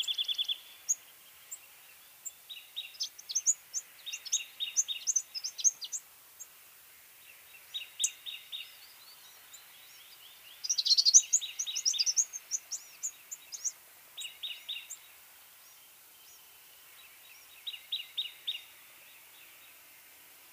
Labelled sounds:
Orange-crowned Warbler (Leiothlypis celata)